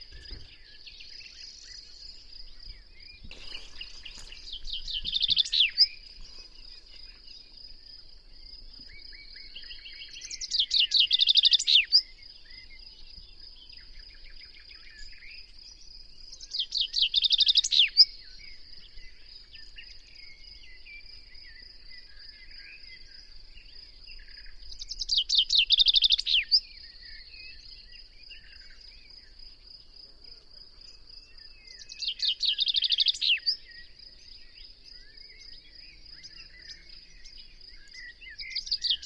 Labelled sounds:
Common Chaffinch (Fringilla coelebs)